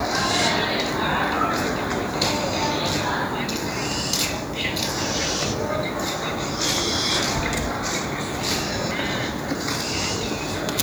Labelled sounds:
Eastern Barn Owl (Tyto javanica)
- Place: Chennai, Kanchipuram, Tamil Nadu, India
- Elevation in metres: 20
- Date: 2020-04-11 20:00